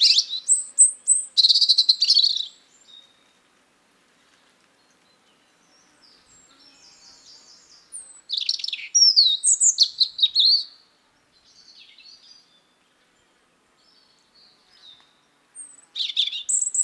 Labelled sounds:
European Robin (Erithacus rubecula)
- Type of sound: song